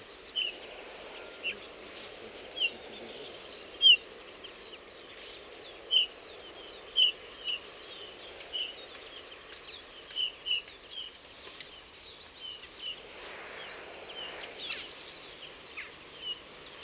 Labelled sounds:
Eurasian Bullfinch (Pyrrhula pyrrhula)
- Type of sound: call
- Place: Héliport CROSS Gris Nez (near Audinghen), Pas-de-Calais, Hauts-de-France, France
- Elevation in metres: 50
- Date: 2021-10-16 08:00